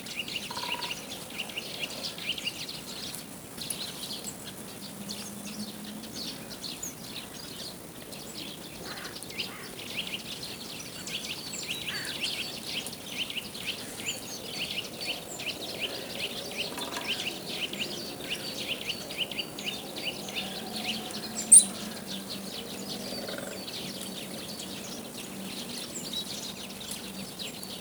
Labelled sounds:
Great Spotted Woodpecker (Dendrocopos major)
- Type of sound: drumming